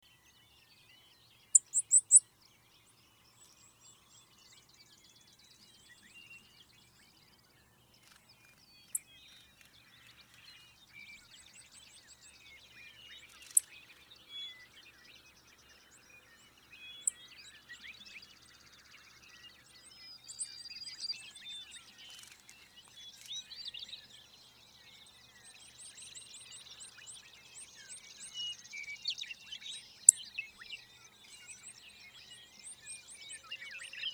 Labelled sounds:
Worthen's Sparrow (Spizella wortheni)
- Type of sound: call
- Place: San Rafael, Nuevo León, Mexico
- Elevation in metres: 1900
- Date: 2016-06-09 06:55
- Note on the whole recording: natural vocalization; two call types from a bird perched mostly at mid-height in tall saltbushes, with a few given in flight and a few from either higher or lower in the bushes.. Individual #7 from that morning; same as in XC324261